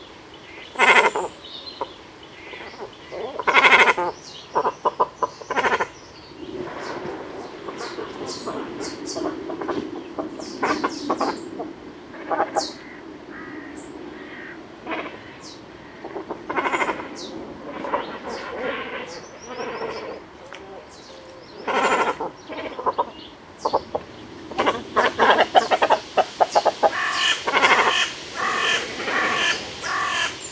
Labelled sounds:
Great Cormorant (Phalacrocorax carbo)
- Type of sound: call
- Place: Trappes, Yvelines, Île-de-France, France
- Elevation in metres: 160
- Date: 2017-09-10 07:30